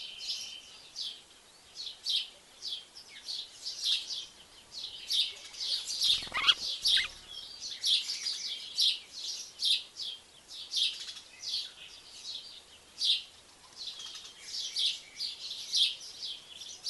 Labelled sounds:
House Sparrow (Passer domesticus)